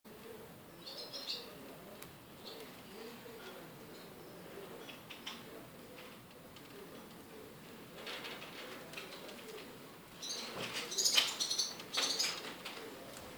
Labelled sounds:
Barn Swallow (Hirundo rustica)
- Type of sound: call
- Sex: male
- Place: san josé de la rinconada, sevilla, andalucía, Spain
- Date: 2014-03-20
- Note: Recorded for my friend Diana Valiente with a movile in a school. Grabado en una escuela por mi amiga Diana Valiente con un móvil. El lugar es un pequeño pueblo. no ha conseguido encontrar el nido de esta ave